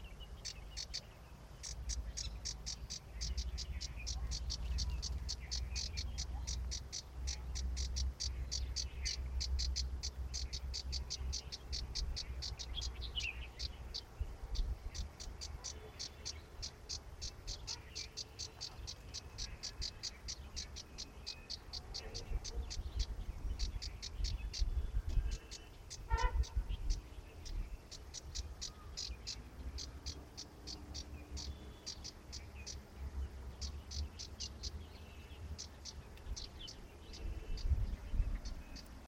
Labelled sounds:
Aberrant Bush Warbler (Horornis flavolivaceus)
- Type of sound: call